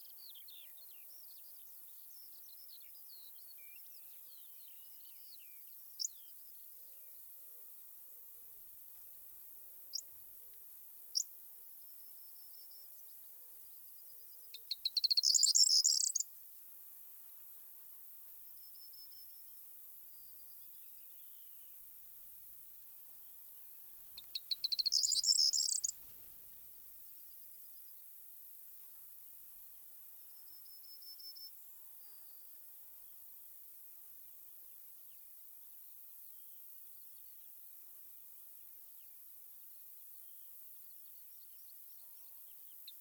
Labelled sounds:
Corn Bunting (Emberiza calandra)
- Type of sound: song